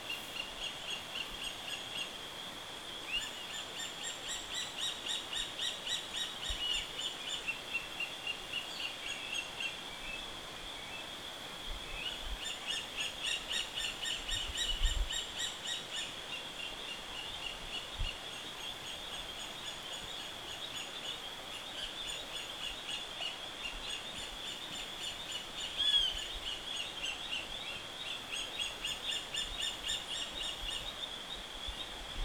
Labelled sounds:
Roadside Hawk (Rupornis magnirostris)
- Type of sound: call
- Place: Bosques del Colegio San Luis Gonzaga (Manizales, Caldas), Colombia
- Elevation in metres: 2100
- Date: 2019-09-13 09:51